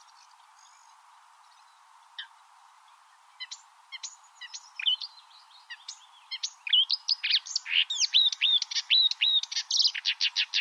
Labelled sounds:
Marsh Warbler (Acrocephalus palustris)
- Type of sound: song